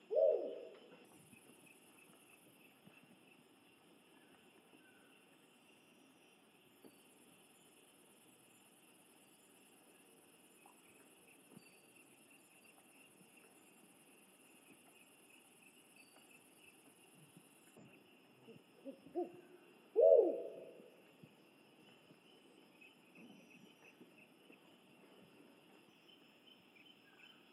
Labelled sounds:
Black-banded Owl (Strix huhula)